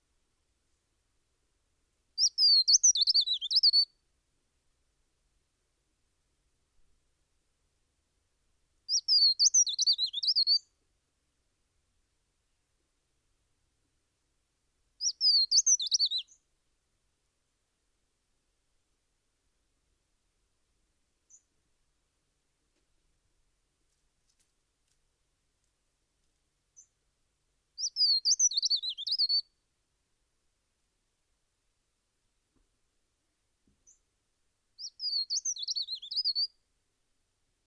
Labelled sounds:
Scaly-breasted Cupwing (Pnoepyga albiventer)
- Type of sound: song